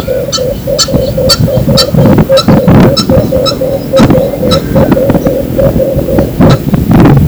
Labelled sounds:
Red Collared Dove (Streptopelia tranquebarica)
- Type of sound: song
- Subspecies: humilis
- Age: adult
- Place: พื้นที่อนุรักษ์บ้านปากทะเล (near Tambon Pak Tale), Amphoe Ban Laem, Chang Wat Phetchaburi, Thailand
- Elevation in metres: 0
- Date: 2024-03-10 06:00